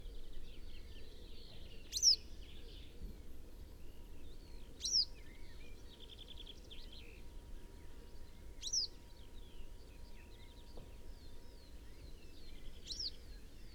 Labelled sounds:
Western Yellow Wagtail (Motacilla flava)
- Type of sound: call, flight call
- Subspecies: flavissima
- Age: adult
- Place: Ryedale District, (near Helperthorpe), North Yorkshire, England, United Kingdom
- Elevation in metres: 80
- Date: 2020-06-22 08:37